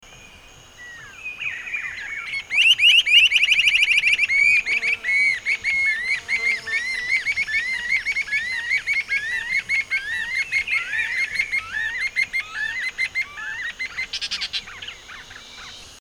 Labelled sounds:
Brown-banded Puffbird (Notharchus ordii)
- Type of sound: song
- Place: Cristalino Jungle Lodge, MT, Brazil
- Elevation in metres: 260
- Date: 2014-10-12 10:00
- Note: song duet from a pair of birds perched near the top of a distant large tree in an area of deciduous forest on top of a rocky hill surrounded by primary rainforest